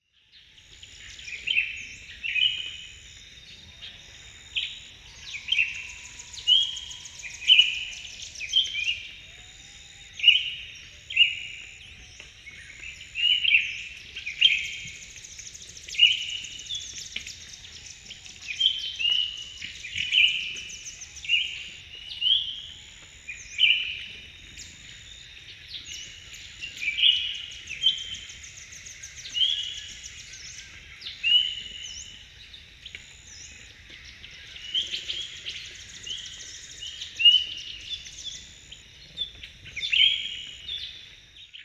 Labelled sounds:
Blue-winged Leafbird (Chloropsis moluccensis)
- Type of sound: song
- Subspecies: kinneari
- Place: Phu Khieo Wildlife Sanctuary, Thailand
- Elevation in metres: 850
- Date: 2017-12-06 08:00